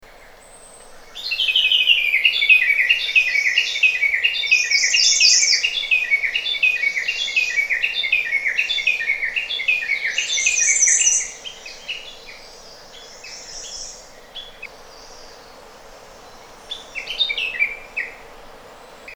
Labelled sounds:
Japanese Bush Warbler (Horornis diphone)
- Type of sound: call
- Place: Miyake-jima, lakeside (2), Japan
- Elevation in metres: 60
- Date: 2013-06-19 11:15
- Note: When I made this recording I thought it was Brown-eared Bulbul Hypsipetes amaurotis but I am now pretty sure (but not 100%) that it was in fact Japanese Bush Warbler